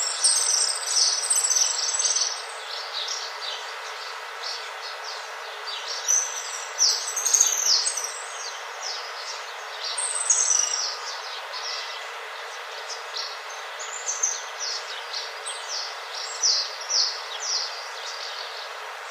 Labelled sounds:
Little Swift (Apus affinis)
- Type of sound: flight call